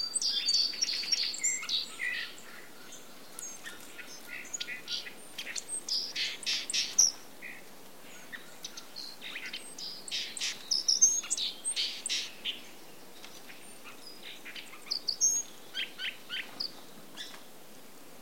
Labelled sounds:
Song Sparrow (Melospiza melodia)
- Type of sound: song